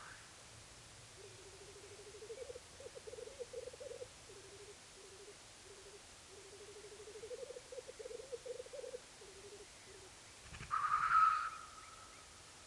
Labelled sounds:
Black Grouse (Lyrurus tetrix)
- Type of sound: song